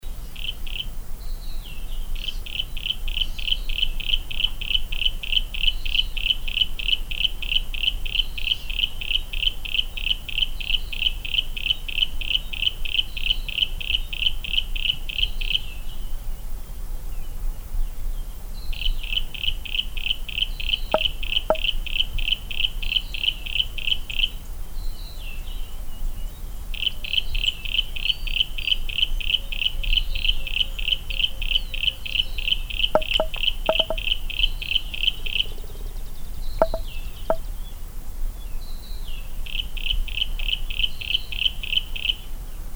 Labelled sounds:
Brown-tailed Apalis (Apalis flavocincta)
- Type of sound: song
- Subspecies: flavocincta
- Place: Dubuluk, Ethiopia
- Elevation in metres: 1500
- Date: 2011-11-11 08:14
- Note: Ssp presumably flavocincta, on basis of HBW statement of "(semi-)arid areas of S Ethiopia"